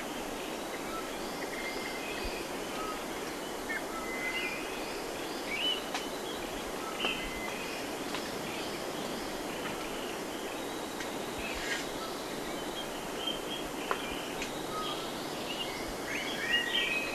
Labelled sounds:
Tanzanian Illadopsis (Illadopsis distans)
- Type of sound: song